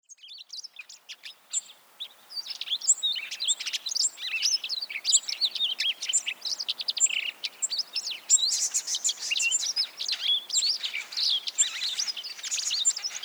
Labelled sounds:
Yellow Canary (Crithagra flaviventris)
- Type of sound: song
- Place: Langebaan Country Estate, Western Cape, South Africa
- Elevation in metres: 10
- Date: 2017-05-04 11:00
- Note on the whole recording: A one minute sequence from a male singing from within a large bush in coastal Strandveld. The very sharp sounds are Southern Double-collared Sunbirds in the foreground. Also some Cape Weavers swizzling in the background